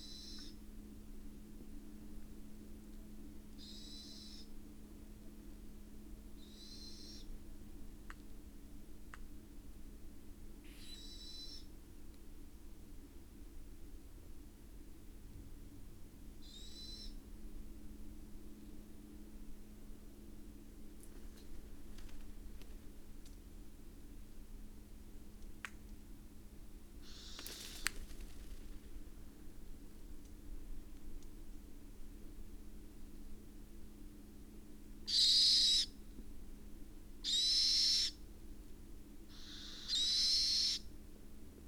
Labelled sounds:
Little Owl (Athene noctua)
- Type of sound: call